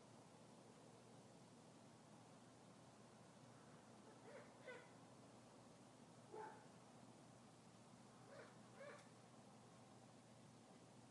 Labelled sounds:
Great Horned Owl (Bubo virginianus)
- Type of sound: call